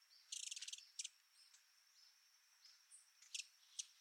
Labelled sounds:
Purple-bibbed Whitetip (Urosticte benjamini)
- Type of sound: call
- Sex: male
- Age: adult
- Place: Mindo, Cantón San Miguel de Los Bancos, Pichincha, Ecuador
- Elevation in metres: 1500
- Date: 2023-10-03 08:30